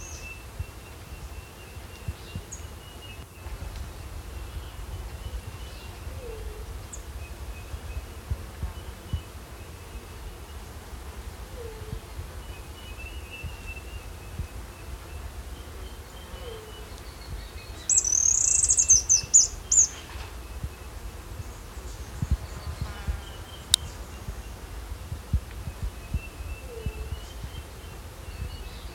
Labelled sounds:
Black-capped Tyrannulet (Phyllomyias nigrocapillus)